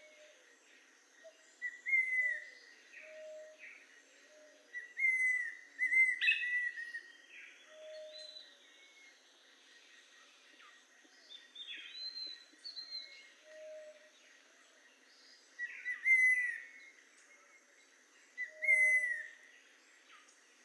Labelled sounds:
Cinnamon Attila (Attila cinnamomeus)
- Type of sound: song